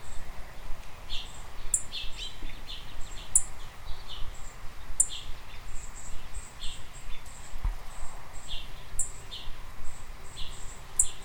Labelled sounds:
Chipping Sparrow (Spizella passerina)
- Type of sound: call